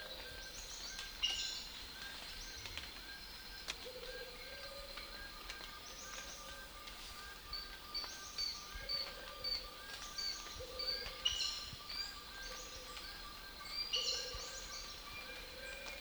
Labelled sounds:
Black-necked Aracari (Pteroglossus aracari)
- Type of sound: call